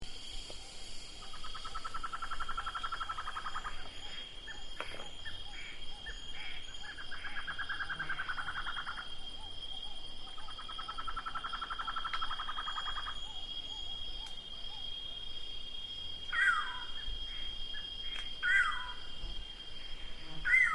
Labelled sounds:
Amazonian Antshrike (Thamnophilus amazonicus)
- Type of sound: song
- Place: Cristalino Jungle Lodge, MT, Brazil
- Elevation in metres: 260
- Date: 2011-09-12 08:47
- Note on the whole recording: Duetting? pair. Terra firme forest